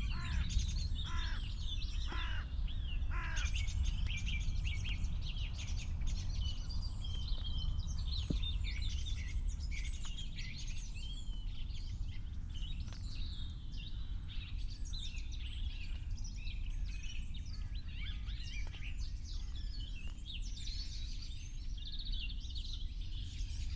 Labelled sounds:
European Robin (Erithacus rubecula)
- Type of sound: song